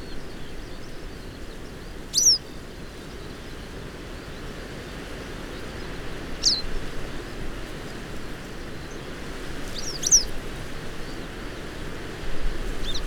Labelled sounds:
Western Yellow Wagtail (Motacilla flava)